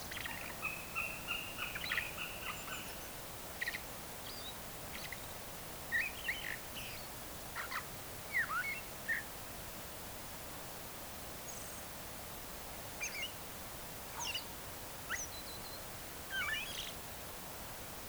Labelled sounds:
Common Blackbird (Turdus merula)